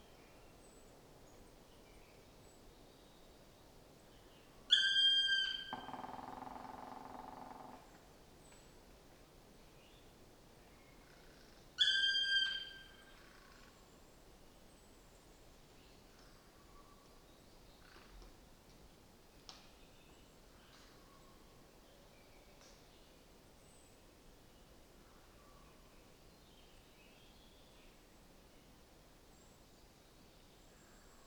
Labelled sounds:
Black Woodpecker (Dryocopus martius)